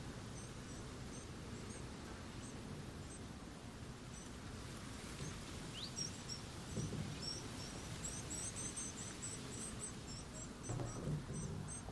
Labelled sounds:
Common Chiffchaff (Phylloscopus collybita)
- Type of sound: begging call, call
- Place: Region Hannover (near Uetze), Niedersachsen, Germany
- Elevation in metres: 60
- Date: 2021-08-15 12:18